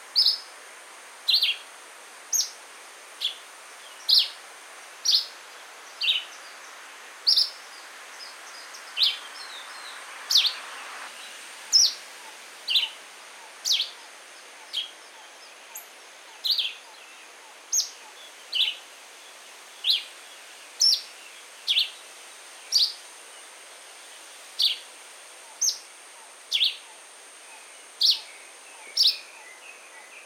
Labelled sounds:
Yellow-green Vireo (Vireo flavoviridis)
- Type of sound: song